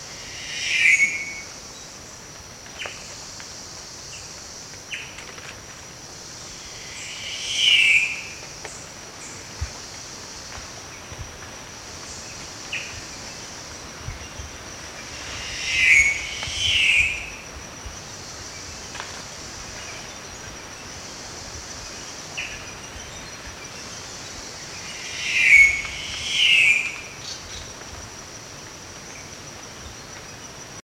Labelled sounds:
Spangled Drongo (Dicrurus bracteatus)
- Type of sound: call